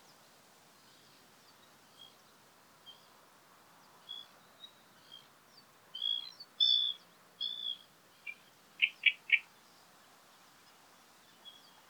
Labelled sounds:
Great Reed Warbler (Acrocephalus arundinaceus)
- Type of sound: song